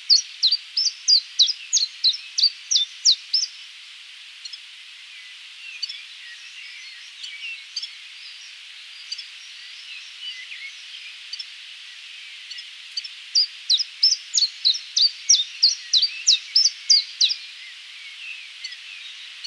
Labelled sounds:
Mountain Chiffchaff (Phylloscopus sindianus)
- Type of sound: song